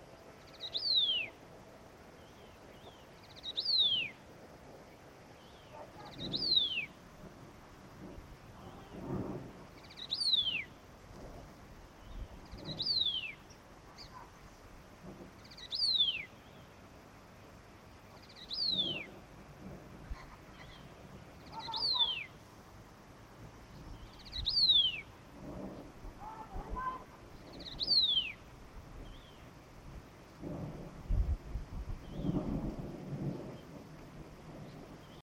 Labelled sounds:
Streaked Laughingthrush (Trochalopteron lineatum)